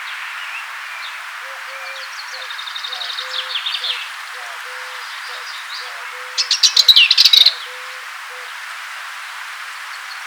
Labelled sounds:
Sardinian Warbler (Curruca melanocephala)